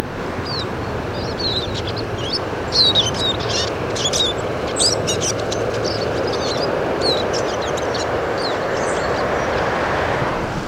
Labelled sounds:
Eurasian Siskin (Spinus spinus)
- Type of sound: flight call
- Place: Ireland (near Tara Hill), Wexford, County Wexford, Ireland
- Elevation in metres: 240
- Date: 2021-10-29 09:00